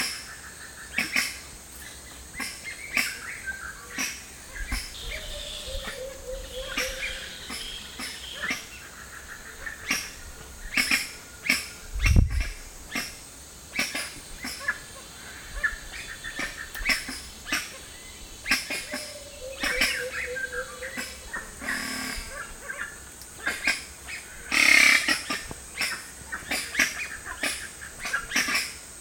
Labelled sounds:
Crested Guineafowl (Guttera pucherani)
- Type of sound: song
- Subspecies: verreauxi
- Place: Semuliki Forest NP, Uganda
- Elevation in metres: 700
- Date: 2023-07-07 15:00